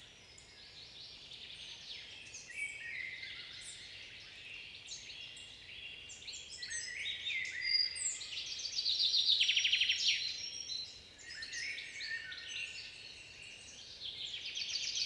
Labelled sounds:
Common Chaffinch (Fringilla coelebs)
- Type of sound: song